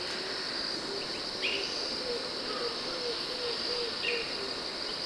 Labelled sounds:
Eastern Bronze-naped Pigeon (Columba delegorguei)
- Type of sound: song
- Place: Vikongwa camp and general area, Ndundulu, Udzungwa Mts, Tanzania
- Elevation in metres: 1385
- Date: 2018-11-02 08:26